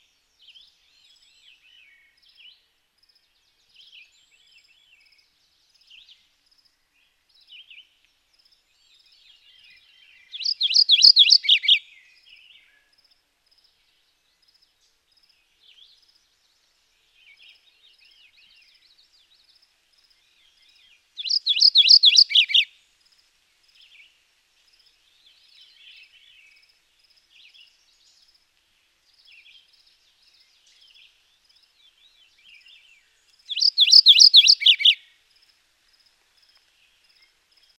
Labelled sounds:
Mourning Warbler (Geothlypis philadelphia)
- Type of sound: song